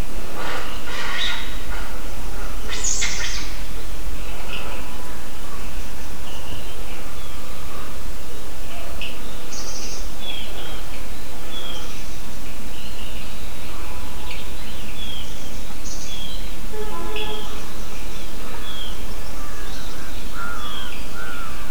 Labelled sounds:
Black-and-orange Flycatcher (Ficedula nigrorufa)
- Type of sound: call